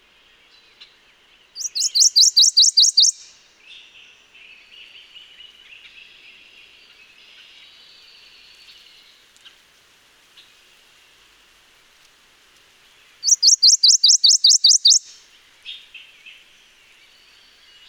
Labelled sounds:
Prothonotary Warbler (Protonotaria citrea)